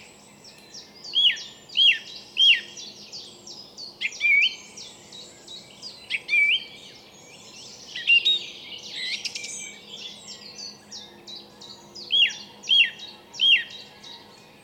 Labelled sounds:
Song Thrush (Turdus philomelos)
- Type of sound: song